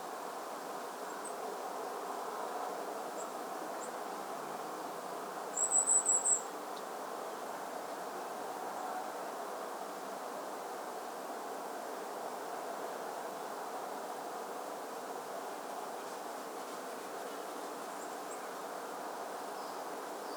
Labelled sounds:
Goldcrest (Regulus regulus)
- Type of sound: call